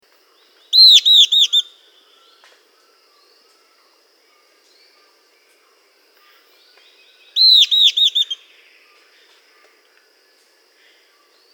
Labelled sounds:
Euler's Flycatcher (Lathrotriccus euleri)
- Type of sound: song
- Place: Cristalino Jungle Lodge, MT, Brazil
- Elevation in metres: 250
- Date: 2009-08-19 06:15